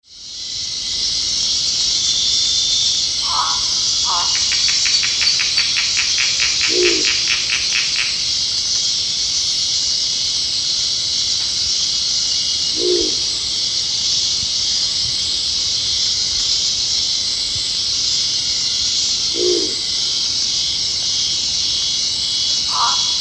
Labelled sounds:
Crested Owl (Lophostrix cristata)
- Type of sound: song
- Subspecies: cristata
- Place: Orellana: 'Maxus' road km 37 (27 km SSE Pompeya), Ecuador
- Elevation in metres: 250
- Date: 1994-07-13 19:05